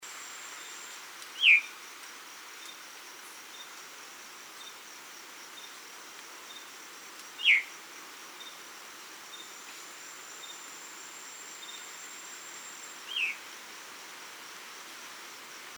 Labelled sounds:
Veery (Catharus fuscescens)
- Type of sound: call
- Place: Serra dos Carajás. Road to Salobo, Brazil
- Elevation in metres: 700
- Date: 2002-01-28 15:40